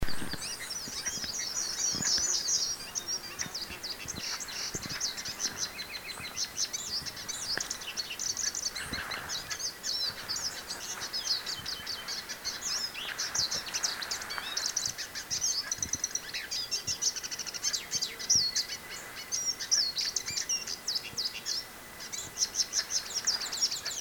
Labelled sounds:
Yellow-bellied Siskin (Spinus xanthogastrus)
- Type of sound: song
- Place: Laguna Las Coloradas, Gachantivá, Boyacá, Colombia
- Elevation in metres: 2400
- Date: 2017-09-07 09:31
- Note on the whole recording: I saw and recorded eight individuals very active